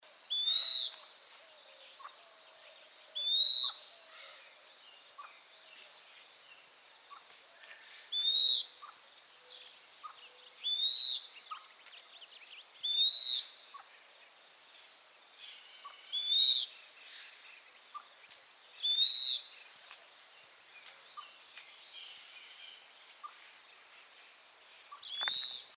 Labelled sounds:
Western Wood Pewee (Contopus sordidulus)
- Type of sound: call
- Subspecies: veliei
- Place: Portal, Arizona, United States
- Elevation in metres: 1400
- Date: 2012-07-25 05:48